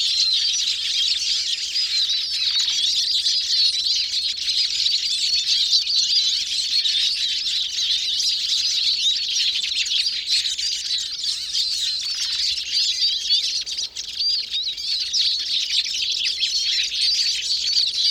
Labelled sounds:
Eurasian Siskin (Spinus spinus)